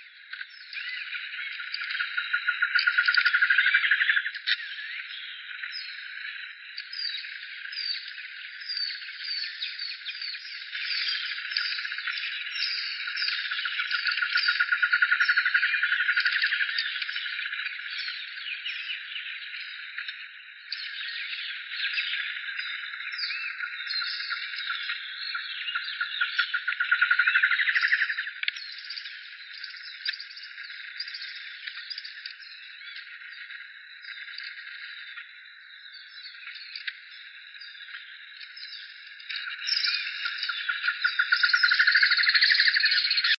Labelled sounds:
Black-headed Trogon (Trogon melanocephalus)
- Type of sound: song